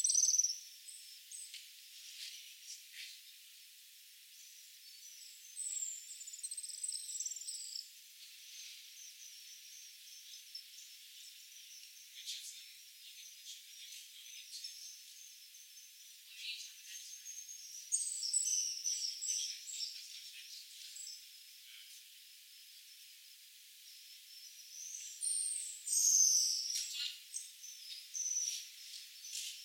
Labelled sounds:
Little Swift (Apus affinis)
- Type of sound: flight call